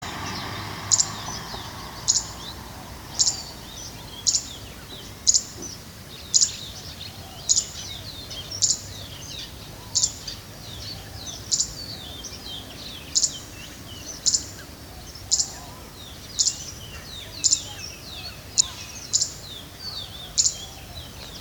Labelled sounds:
Zitting Cisticola (Cisticola juncidis)
- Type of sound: call
- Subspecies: malaya
- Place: Nonthaburi, Amphoe Mueang Nonthaburi, Chang Wat Nonthaburi, Thailand
- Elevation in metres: 10
- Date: 2018-02-09 11:00